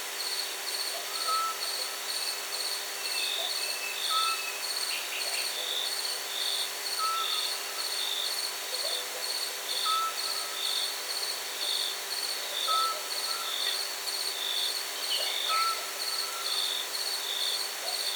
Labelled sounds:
Eurasian Scops Owl (Otus scops)
- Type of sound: song